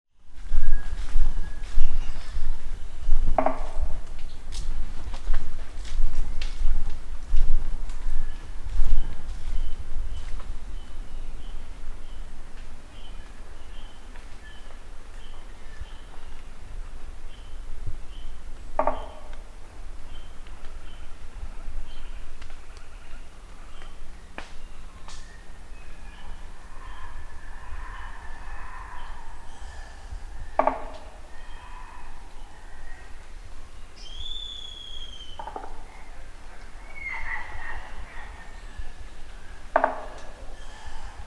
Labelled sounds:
Pale-billed Woodpecker (Campephilus guatemalensis)
- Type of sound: drumming
- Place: Chan Chich lodge, Belize
- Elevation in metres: 140
- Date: 2019-03-07 10:10